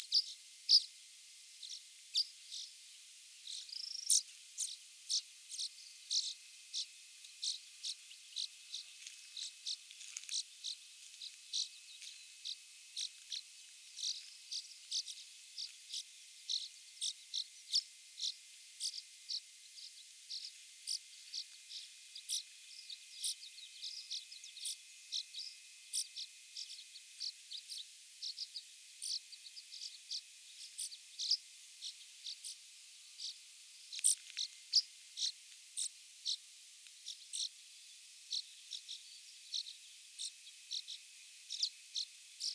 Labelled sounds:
Mangrove Swallow (Tachycineta albilinea)
- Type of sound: call, flight call
- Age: adult
- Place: Topolobampo, Ahome, Sinaloa, Mexico
- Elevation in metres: 40
- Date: 2020-06-03 07:00